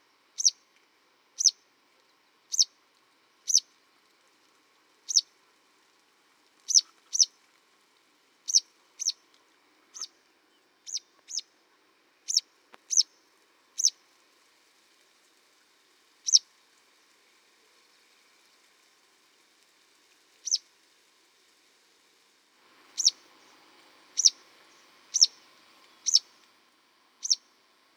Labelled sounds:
Citrine Wagtail (Motacilla citreola)
- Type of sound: flight call